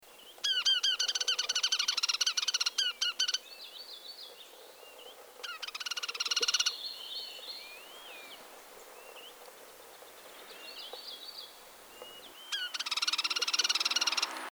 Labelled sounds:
Rufous-crowned Sparrow (Aimophila ruficeps)
- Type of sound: call
- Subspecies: australis
- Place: Oaxaca, Teotitlan de Valle, Mexico
- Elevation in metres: 1800
- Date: 2015-03-30 06:45